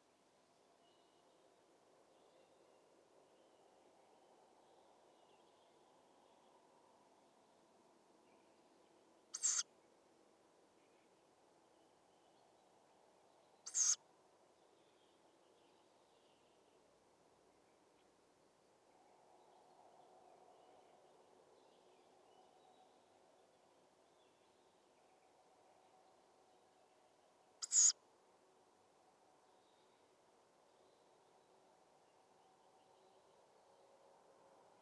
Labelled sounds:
Tawny Owl (Strix aluco)
- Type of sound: begging call